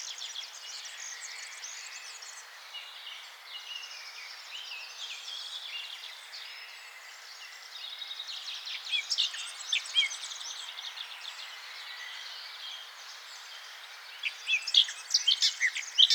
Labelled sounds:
Eurasian Blackcap (Sylvia atricapilla)
- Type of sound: song